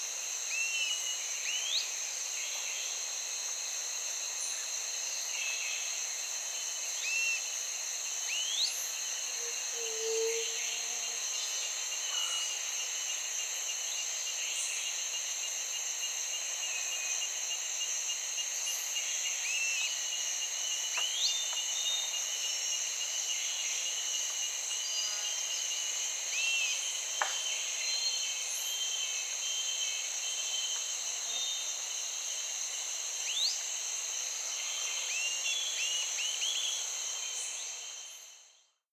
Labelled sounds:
Long-tailed Tyrant (Colonia colonus)
- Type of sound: call, song
- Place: Rio Claro, Doradal, Antioquia, Colombia
- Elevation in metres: 400
- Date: 2018-07-15 10:00